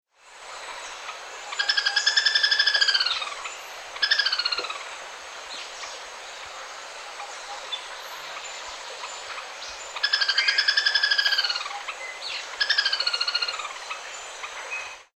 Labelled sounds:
Sepia-capped Flycatcher (Leptopogon amaurocephalus)
- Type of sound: dawn song
- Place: RNA El Paujil, Santander, Colombia
- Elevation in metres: 310
- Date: 2011-02-02 06:30